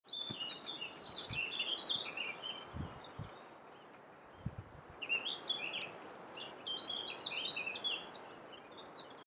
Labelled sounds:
Eurasian Blackcap (Sylvia atricapilla)
- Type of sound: song
- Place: Maggia, Vallemaggia, Ticino, Switzerland
- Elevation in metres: 380
- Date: 2017-05-22 09:30